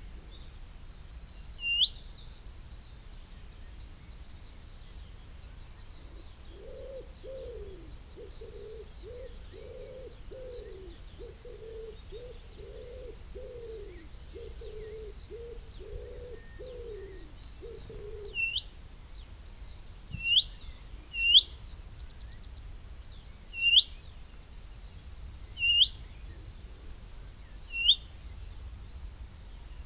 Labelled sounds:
Willow Warbler (Phylloscopus trochilus)
- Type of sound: call